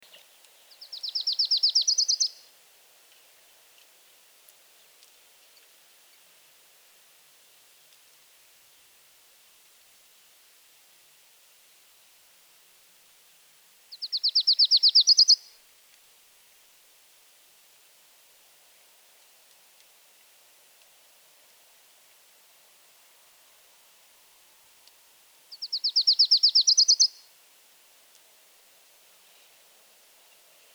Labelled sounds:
Lucy's Warbler (Leiothlypis luciae)
- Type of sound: song
- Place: Zzyzx--Desert Studies Center, Baker, San Bernardino County, California, United States
- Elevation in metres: 280
- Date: 2015-05-12 08:04
- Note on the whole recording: Same individual as XC408583